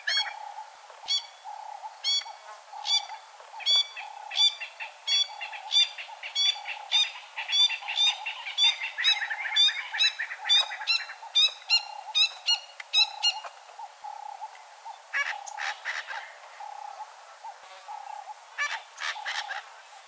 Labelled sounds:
Coqui Francolin (Campocolinus coqui)
- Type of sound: call
- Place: Babati, Manyara Region, Tanzania
- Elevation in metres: 1200
- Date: 2018-06-13 18:00